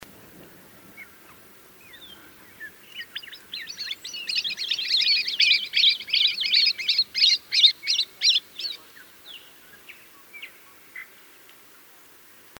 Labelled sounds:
Biscutate Swift (Streptoprocne biscutata)
- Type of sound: flight call
- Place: Serra da Capivara National Park, state of Piauí, Brazil
- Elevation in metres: 0
- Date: 2003-07-16 16:34
- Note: caatinga - same flock of 20-30 birds recorded in XC338676